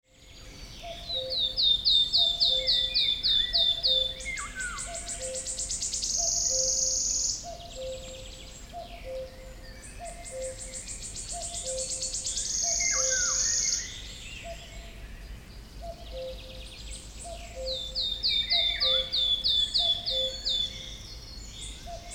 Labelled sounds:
Wood Warbler (Phylloscopus sibilatrix)
- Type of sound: song
- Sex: male
- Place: Gmina Dzierzgowo (near Szumsk), mławski, mazowieckie, Poland
- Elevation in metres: 180
- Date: 2018-05-12 08:00